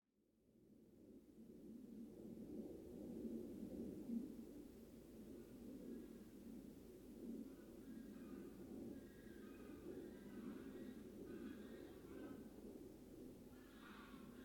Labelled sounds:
Greylag Goose (Anser anser)
- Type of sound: nocturnal flight call, wingbeats
- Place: Rùm, Highland Council, Scotland, United Kingdom
- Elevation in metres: 10
- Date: 2023-01-15 23:34